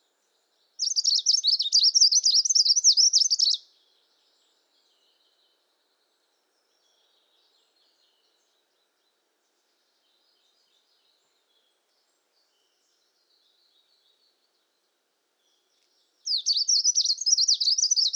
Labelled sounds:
Two-barred Warbler (Phylloscopus plumbeitarsus)
- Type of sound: song